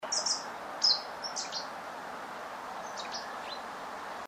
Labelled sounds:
Cetti's Warbler (Cettia cetti)
- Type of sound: song
- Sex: male
- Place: paseo de san juan de aznalfarache, sevilla, andalucía, Spain
- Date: 2015-04-11
- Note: Uncomplete song. Near a river with vegetation of orange trees, poplars, tamarix and reeds. Canto incompleto. Un paseo a la orilla del río con vegetación de chopos, naranjos, tarajes y carrizos